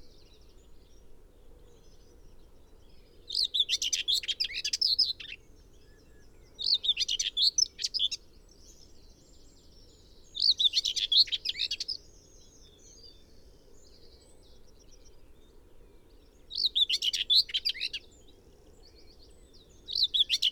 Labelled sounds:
Common Whitethroat (Curruca communis)
- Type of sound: song